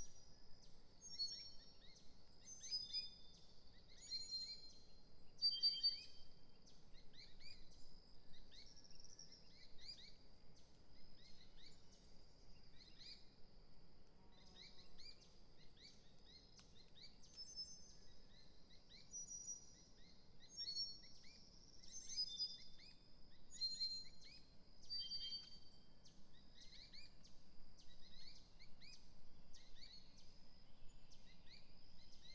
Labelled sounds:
Andean Solitaire (Myadestes ralloides)
- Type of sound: song